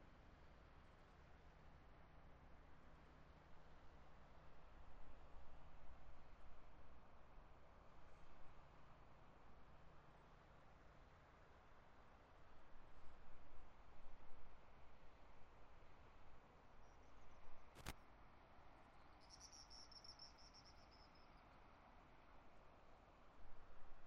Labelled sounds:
Andean Swift (Aeronautes andecolus)
- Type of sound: flight call